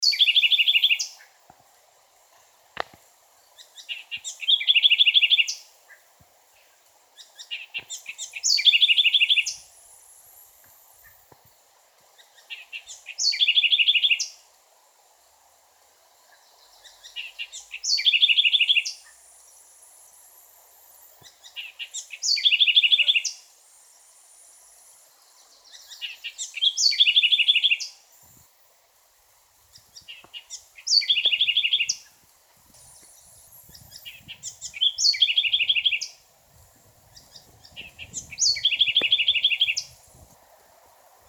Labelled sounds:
House Wren (Troglodytes aedon)
- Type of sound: song
- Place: Montaña Ojo de Agua, San Marcos de Colón, Choluteca, Honduras
- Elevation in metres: 1300
- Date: 2014-05-18 08:30